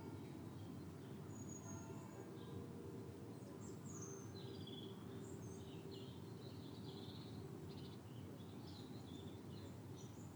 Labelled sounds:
Eurasian Blue Tit (Cyanistes caeruleus)
- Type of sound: call